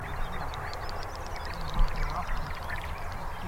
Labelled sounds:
Great Snipe (Gallinago media)
- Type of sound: song
- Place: Tähtvere Parish, Tartu maakond, Estonia
- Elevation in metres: 30
- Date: 2016-05-07 20:00